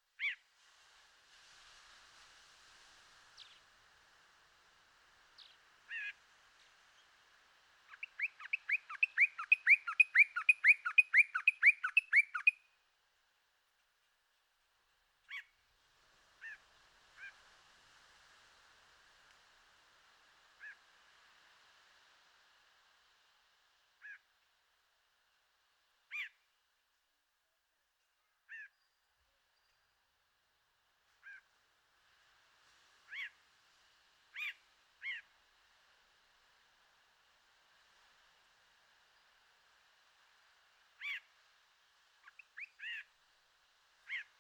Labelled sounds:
Sclater's Wren (Campylorhynchus humilis)